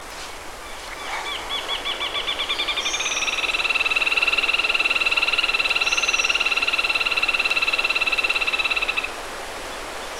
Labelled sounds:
Merida Tapaculo (Scytalopus meridanus)
- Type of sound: song
- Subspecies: meridanus
- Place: El Morro - Aricagua road, Merida, Venezuela
- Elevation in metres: 1000
- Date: 2000-07-30 10:00
- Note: ID certainty 100%. (Archiv. tape 114 side A track 30 seq. B)